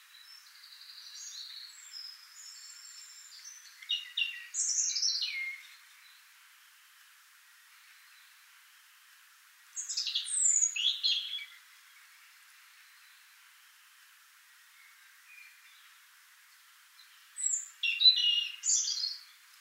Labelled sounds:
European Robin (Erithacus rubecula)
- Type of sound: song